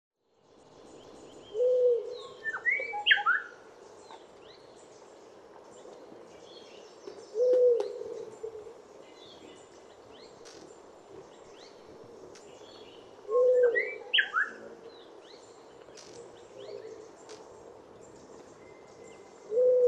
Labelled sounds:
Tolima Dove (Leptotila conoveri)
- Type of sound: song
- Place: Piedra del Amor, Huila, Colombia
- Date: 2021-11-15 08:00